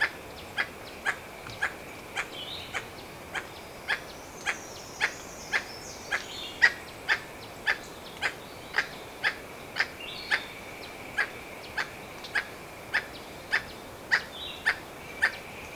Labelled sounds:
White-throated Toucanet (Aulacorhynchus albivitta)